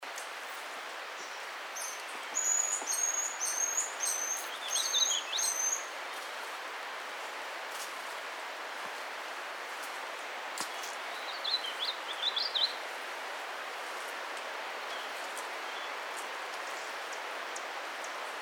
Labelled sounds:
White-tailed Tyrannulet (Mecocerculus poecilocercus)
- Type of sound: call, song
- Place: Huancabamba, Piura, Peru
- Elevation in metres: 2300
- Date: 2014-06-12 08:30
- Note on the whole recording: Natural vocalizations from what I suspect was the male of a pair (same as in XC183726) about 4m up in second growth subtropical woodland along road